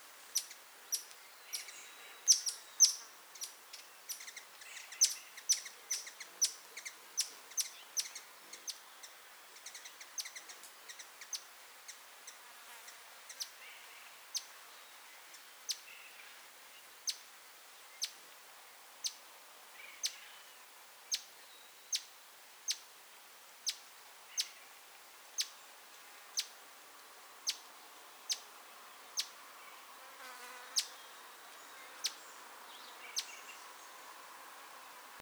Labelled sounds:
Plain-capped Starthroat (Heliomaster constantii)
- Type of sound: call